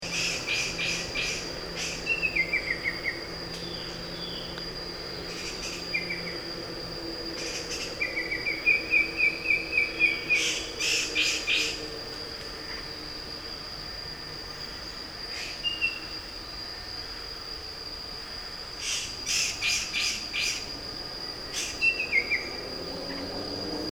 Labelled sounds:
Penan Bulbul (Alophoixus ruficrissus)
- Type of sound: song
- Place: Rafflesia Information Centre, Crocker Range, Sabah, Borneo, Malaysia
- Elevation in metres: 1400
- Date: 2019-04-30 07:30